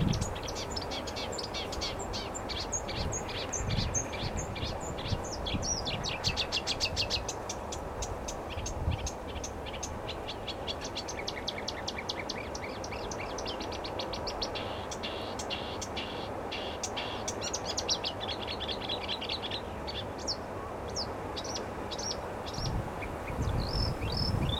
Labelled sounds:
Marsh Warbler (Acrocephalus palustris)
- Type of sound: song